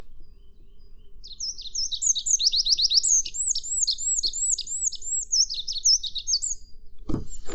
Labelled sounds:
Olive-backed Pipit (Anthus hodgsoni)
- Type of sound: song
- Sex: male
- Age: adult
- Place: Bogdain Khid, Bayanzu'rx, Ulaanbaatar, Mongolia
- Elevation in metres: 1900
- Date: 2023-05-22 07:49